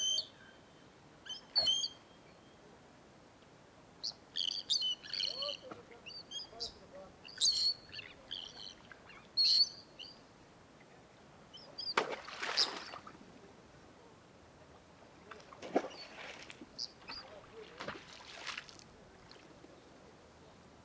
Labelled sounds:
Sandwich Tern (Thalasseus sandvicensis)